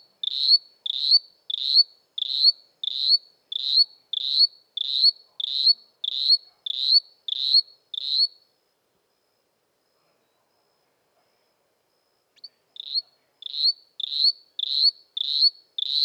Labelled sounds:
Dalat Bush Warbler (Locustella idonea)
- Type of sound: song